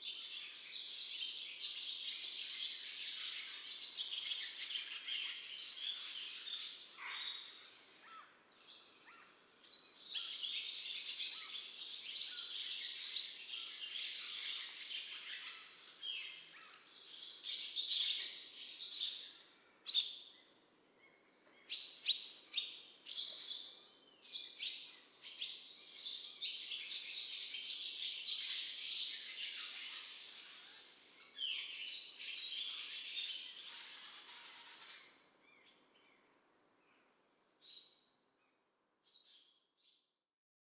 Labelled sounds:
Barn Swallow (Hirundo rustica)
- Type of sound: alarm call